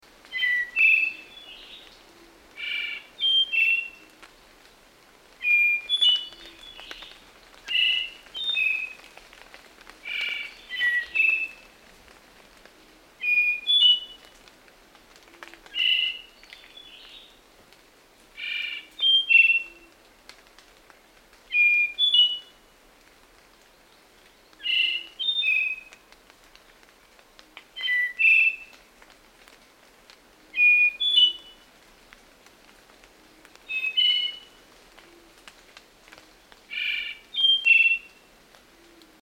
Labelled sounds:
Speckled Nightingale-Thrush (Catharus maculatus)
- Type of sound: song
- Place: Florida, Departamento de Santa Cruz, Bolivia
- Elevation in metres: 2100
- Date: 2019-11-30 07:48